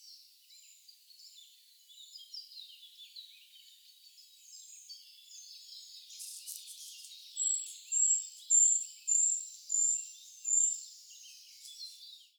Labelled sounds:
Eurasian Treecreeper (Certhia familiaris)
- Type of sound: call